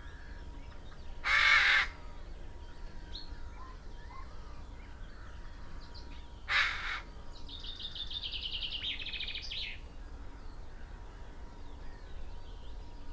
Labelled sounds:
Carrion Crow (Corvus corone)